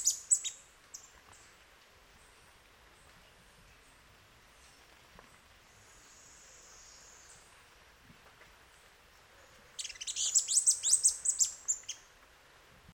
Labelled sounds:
Orange-crested Flycatcher (Myiophobus phoenicomitra)
- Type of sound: call